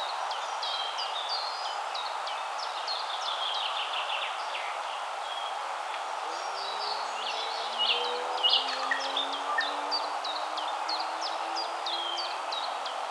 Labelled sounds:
Thrush Nightingale (Luscinia luscinia)
- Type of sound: song